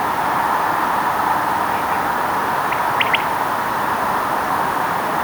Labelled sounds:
Common Quail (Coturnix coturnix)
- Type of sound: nocturnal flight call
- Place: Gmina Suchy Las (near Złotniki), Poznański, wielkopolskie, Poland
- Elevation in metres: 110
- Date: 2020-05-10 01:00